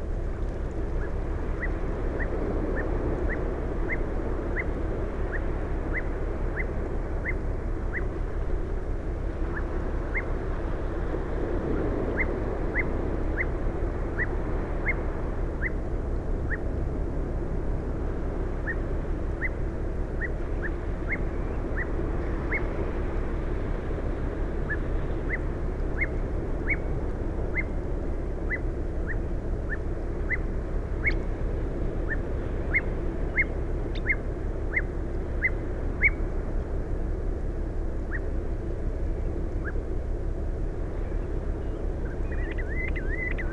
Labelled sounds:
Common Ringed Plover (Charadrius hiaticula)
- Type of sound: nocturnal flight call